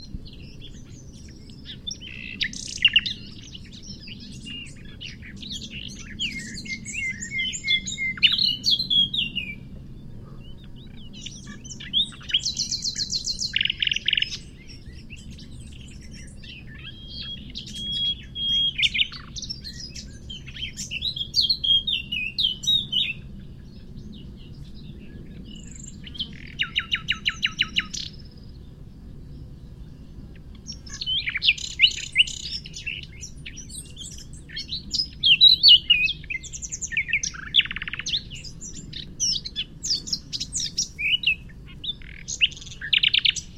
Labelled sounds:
Common Nightingale (Luscinia megarhynchos)
- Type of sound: song
- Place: Frossay, Loire-Atlantique, Pays de la Loire, France
- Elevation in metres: 0
- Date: 2017-06-04 10:30